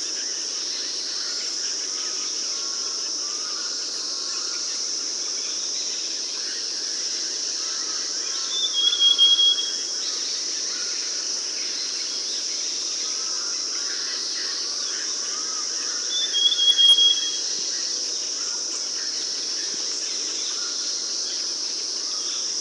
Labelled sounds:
Rufous Sibia (Heterophasia capistrata)
- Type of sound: song